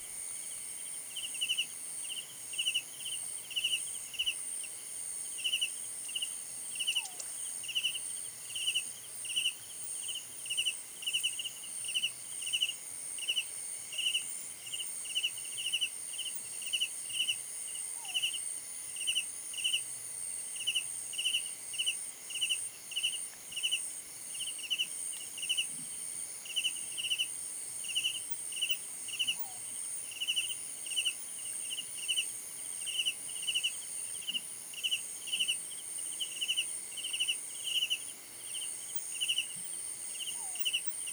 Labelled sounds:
Collared Scops Owl (Otus lettia)
- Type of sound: song